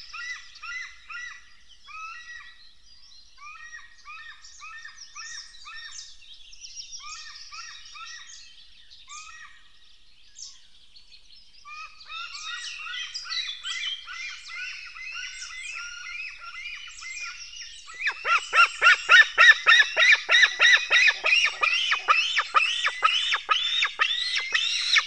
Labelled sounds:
White-tailed Eagle (Haliaeetus albicilla)
- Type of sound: begging call